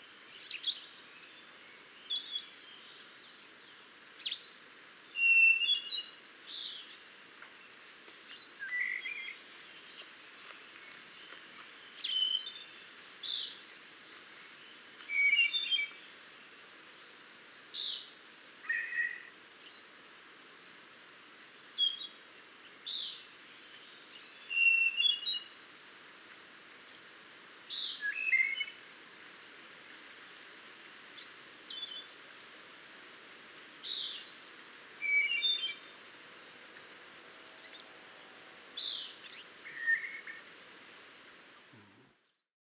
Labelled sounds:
Ruddy-capped Nightingale-Thrush (Catharus frantzii)